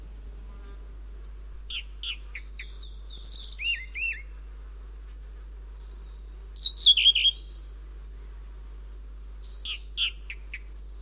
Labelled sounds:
Firethroat (Calliope pectardens)
- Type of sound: song
- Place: Wuyipeng Research Station, Wolong, Sichuan, China
- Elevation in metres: 2800
- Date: 1990-05-10 07:00